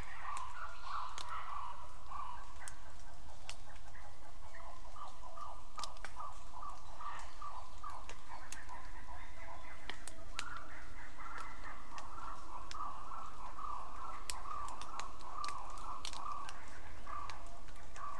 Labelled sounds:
Blue-winged Kookaburra (Dacelo leachii)
- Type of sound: song